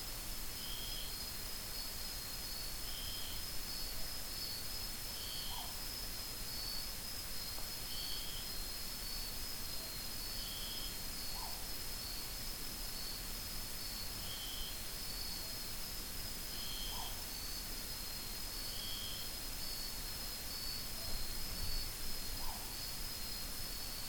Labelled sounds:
Luzon Hawk-Owl (Ninox philippensis)
- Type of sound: call